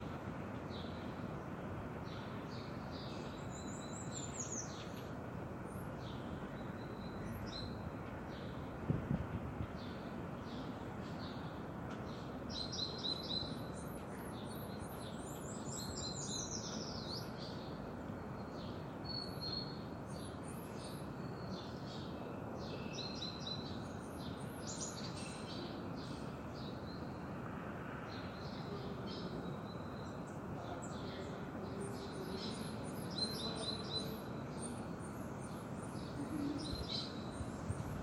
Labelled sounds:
Eurasian Treecreeper (Certhia familiaris)
- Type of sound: song
- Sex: male
- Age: adult
- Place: Stockholm, Stockholm Municipality, Stockholms län, Sweden
- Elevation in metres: 30
- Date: 2022-02-09 11:30